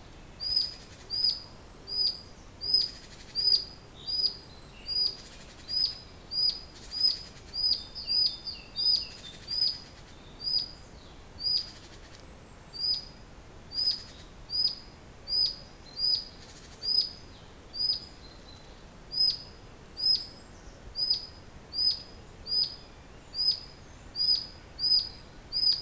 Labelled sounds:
Collared Flycatcher (Ficedula albicollis)
- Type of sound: song